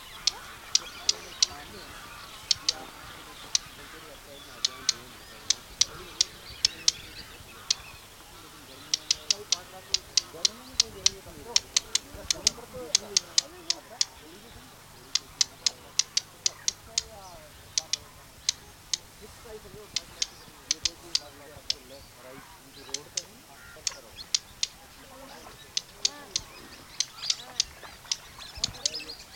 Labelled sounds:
Blyth's Reed Warbler (Acrocephalus dumetorum)
- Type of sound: call
- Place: Bharatpur Bird Sanctuary (near Bharatpur), Bharatpur, Rajasthan, India
- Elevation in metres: 170
- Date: 1986-02-11 10:00
- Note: One below acacia trees along pond behind Shanti Kutir boat jetty